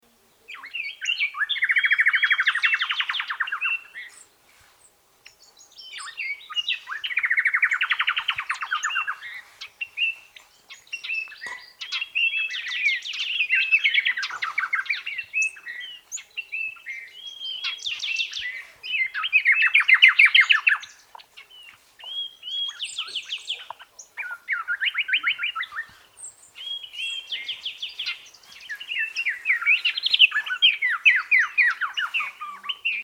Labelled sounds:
Abyssinian Catbird (Sylvia galinieri)
- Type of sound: song
- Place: Dinsho, Bale Mnts, Ethiopia
- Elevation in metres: 3200
- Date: 2015-12-13